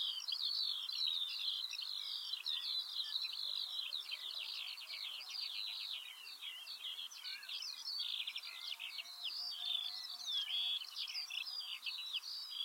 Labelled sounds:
Eurasian Skylark (Alauda arvensis)